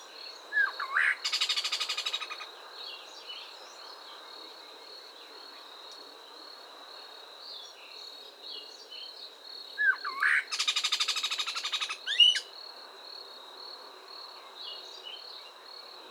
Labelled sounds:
Blue Mockingbird (Melanotis caerulescens)
- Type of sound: song
- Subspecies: caerulescens
- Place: MEX OAX MONTE ALBAN, Mexico
- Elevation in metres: 1800
- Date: 2022-07-05 09:14